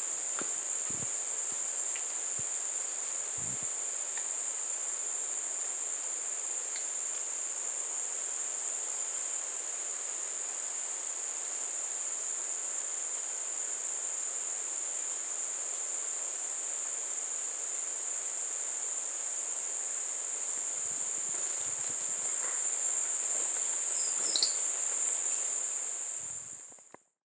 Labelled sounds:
Amazonian Black Tyrant (Knipolegus poecilocercus)
- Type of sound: song